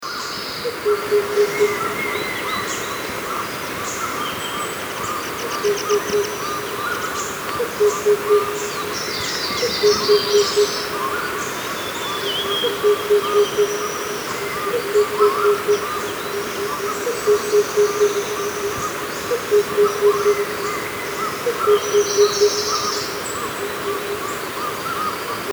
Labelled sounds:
Himalayan Cuckoo (Cuculus saturatus)
- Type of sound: song
- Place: Lama Camp, near Eaglenest WLS, Arunachal Pradesh, India
- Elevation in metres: 2400
- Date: 2019-04-22 07:00